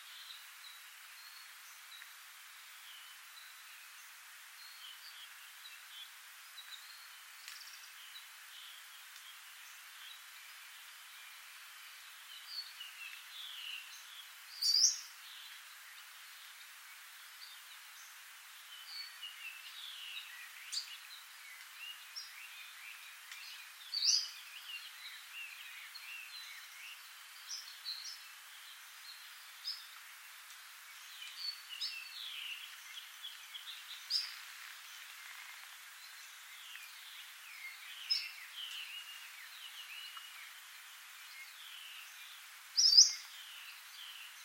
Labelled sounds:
Akekee (Loxops caeruleirostris)
- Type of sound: call